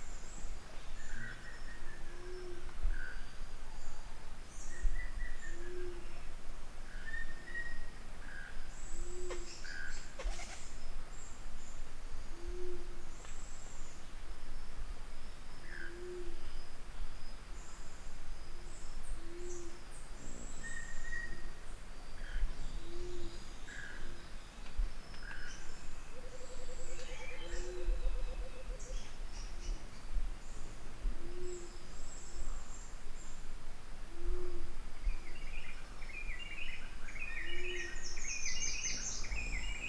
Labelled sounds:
Red-headed Barbet (Eubucco bourcierii)
- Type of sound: song